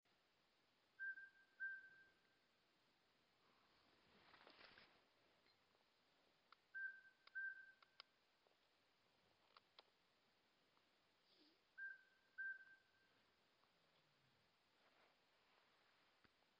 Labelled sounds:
Mountain Scops Owl (Otus spilocephalus)
- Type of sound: call
- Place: Dandachalli, Tehri Garhwal, Uttarakhand, India
- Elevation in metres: 2000
- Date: 2017-10-12 05:30
- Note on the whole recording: Recording was edited to remove excessive hiss. Chir (Pinus roxburghii) plantation, with surrounding Deodar (Cedrus deodara) and Banj-Oak (Quercus leucotrichophora) forest. Clear pre-dawn. Temperature about 14-15 degrees C